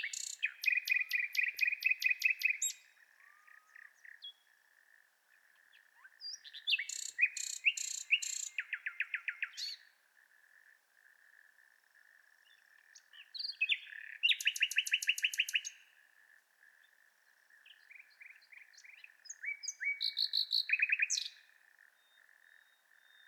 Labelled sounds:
Common Nightingale (Luscinia megarhynchos)
- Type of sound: song